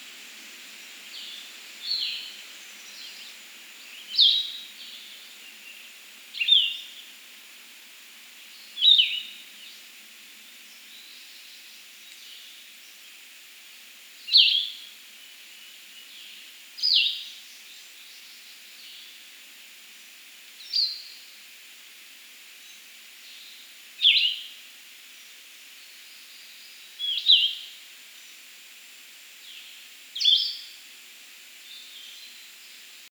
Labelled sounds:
Blue-headed Vireo (Vireo solitarius)
- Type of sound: song